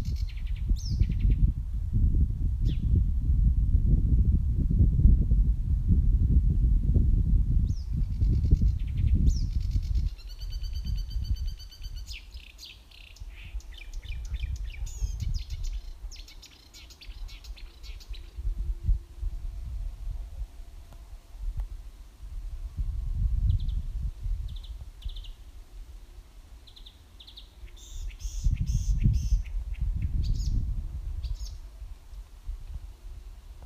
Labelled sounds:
Marsh Warbler (Acrocephalus palustris)
- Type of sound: song